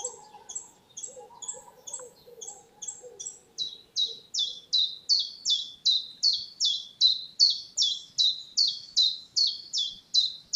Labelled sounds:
Common Chiffchaff (Phylloscopus collybita)
- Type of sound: song